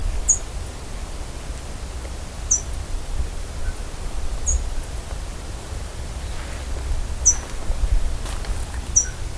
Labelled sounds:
Bay-chested Warbling Finch (Castanozoster thoracicus)
- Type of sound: call
- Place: Serra da Roçinha, Timbé do Sul, Santa Catarina, Brazil
- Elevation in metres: 900
- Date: 2013-11-01 09:30